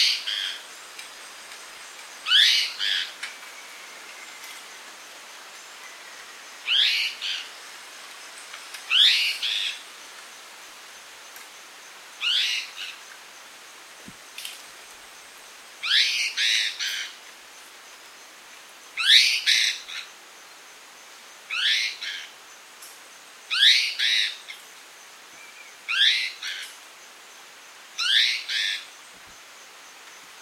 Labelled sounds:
Lesser Kiskadee (Philohydor lictor)
- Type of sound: song